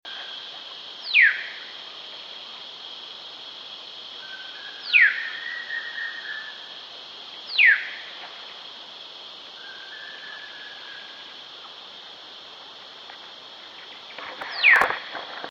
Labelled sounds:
Van Dam's Vanga (Xenopirostris damii)
- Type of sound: call
- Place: Ampijoroa Station, Ankarafonsika NP, Mahajanga Prov., Madagascar
- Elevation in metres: 166
- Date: 2010-11-22 7:14